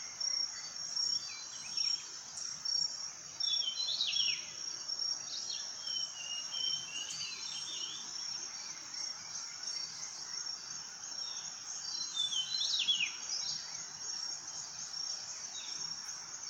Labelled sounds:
Rufous-breasted Wren (Pheugopedius rutilus)
- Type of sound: song